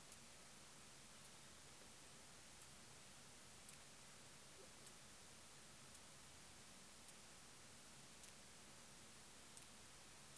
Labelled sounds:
Speckled Bush-cricket (Leptophyes punctatissima)
- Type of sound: calling song